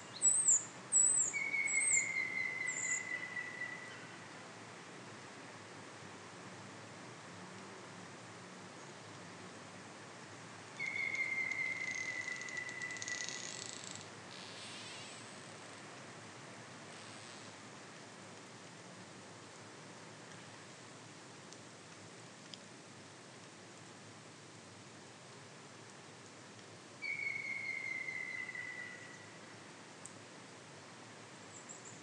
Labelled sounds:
Grey-headed Woodpecker (Picus canus)
- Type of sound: song